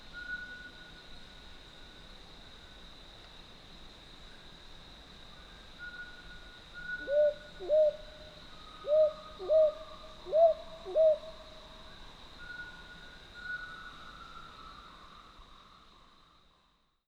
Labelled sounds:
Northern Boobook (Ninox japonica)
- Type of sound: song